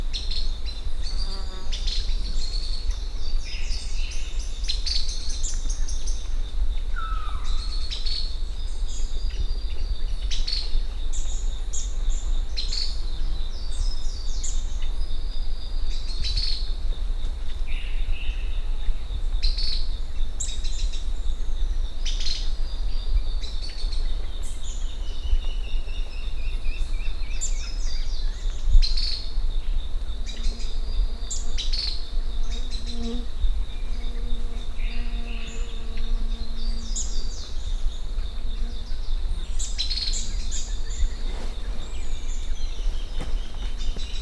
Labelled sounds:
Fork-tailed Tody-Tyrant (Hemitriccus furcatus)
- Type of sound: song
- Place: Macarani, Bahia, Brazil
- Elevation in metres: 320
- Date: 2016-09-23 13:00